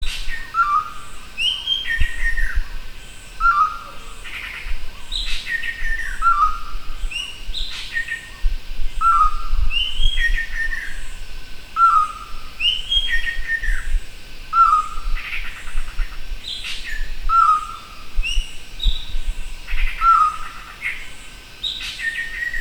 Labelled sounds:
Crow-billed Drongo (Dicrurus annectens)
- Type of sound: call
- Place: Ba Vi National Park, Vietnam
- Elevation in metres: 700
- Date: 2010-07-02
- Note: please help me to identify the bird in the backgroud